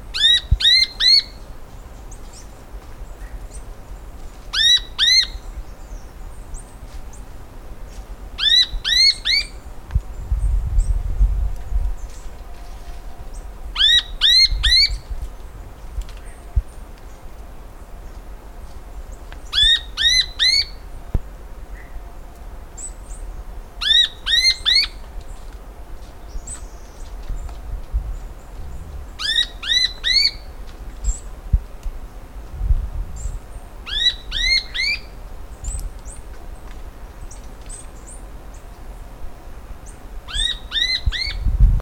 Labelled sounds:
Rufous Spinetail (Synallaxis unirufa)
- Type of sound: song